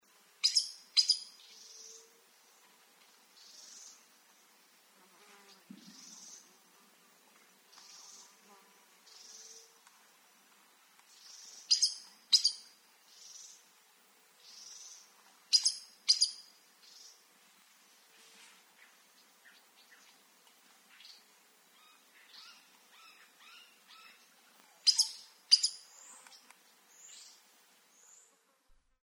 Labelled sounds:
Collared Aracari (Pteroglossus torquatus)
- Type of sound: call
- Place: Laguna Apollo, Nicaragua
- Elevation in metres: 0